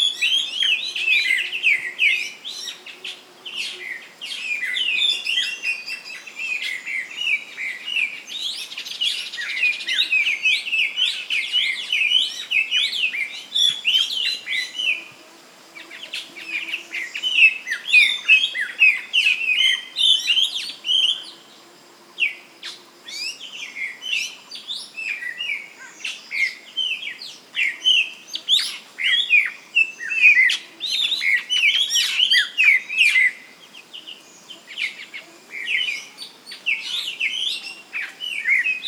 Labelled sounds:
Rufous-necked Laughingthrush (Pterorhinus ruficollis)
- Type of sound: call